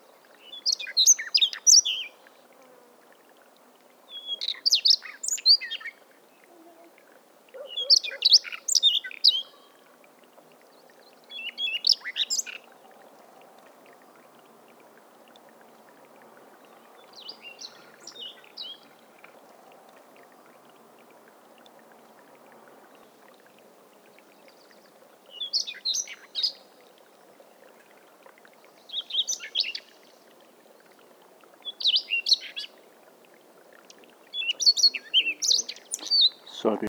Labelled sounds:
Siberian Rubythroat (Calliope calliope)
- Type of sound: song